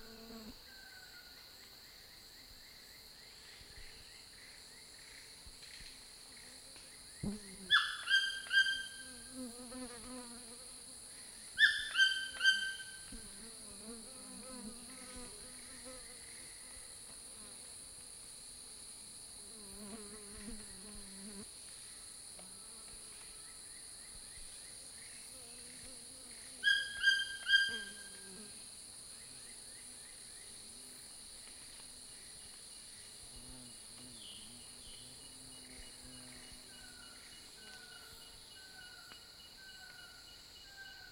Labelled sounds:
White-throated Toucan (Ramphastos tucanus)